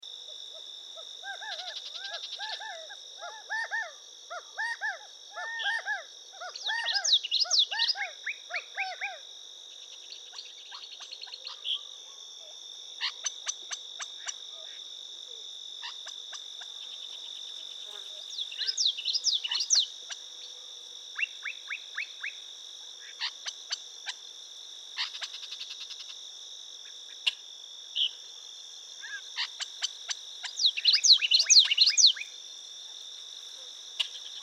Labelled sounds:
Gambel's Quail (Callipepla gambelii)
- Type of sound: call, song
- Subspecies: fulvipectus
- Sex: male, uncertain
- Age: adult, uncertain
- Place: Rodeo, Hidalgo County, New Mexico, United States
- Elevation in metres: 1200
- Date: 2018-07-14 06:55
- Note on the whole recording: multiple birds, at least two singing, with a variety of other calls; subspecies slightly on the nominate side of fulvipectus (Phillips et al.)